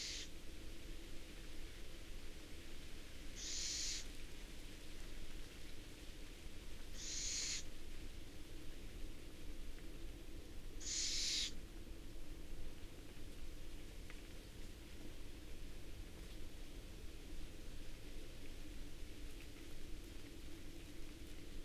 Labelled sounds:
Little Owl (Athene noctua)
- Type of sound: call
- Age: juvenile
- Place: Ryedale District (near Helperthorpe), North Yorkshire, England, United Kingdom
- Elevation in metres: 70
- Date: 2017-07-02 22:28
- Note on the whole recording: Little owl call ... fledgling ... not filtered ... parabolic ... background noise ... recorded close to nest site